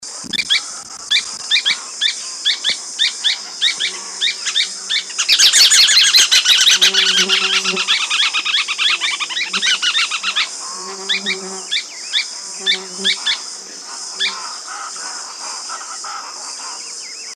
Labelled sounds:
Rusty-backed Spinetail (Cranioleuca vulpina)
- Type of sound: call, song
- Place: Transpantaneira south of Pixaim, MT, Brazil
- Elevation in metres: 110
- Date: 2000-09-20 07:20
- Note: same 2 birds recorded in XC314169